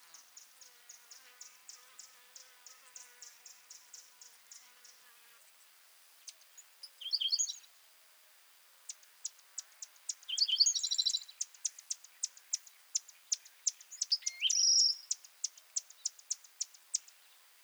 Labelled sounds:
Black-throated Sparrow (Amphispiza bilineata)
- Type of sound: song